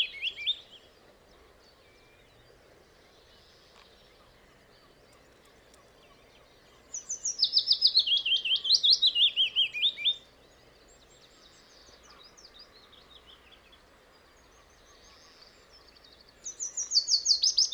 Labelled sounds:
Willow Warbler (Phylloscopus trochilus)
- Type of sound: song